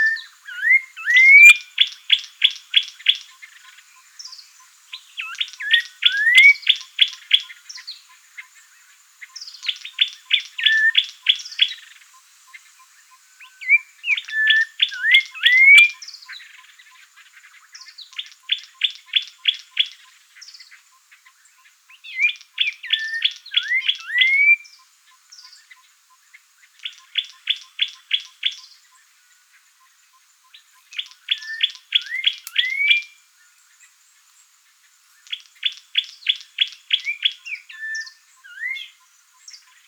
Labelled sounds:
Tanzanian Illadopsis (Illadopsis distans)